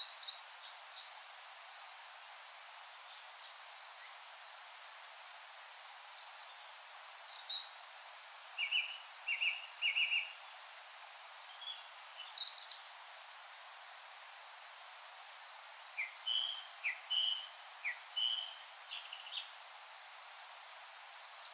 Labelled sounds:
Song Thrush (Turdus philomelos)
- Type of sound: song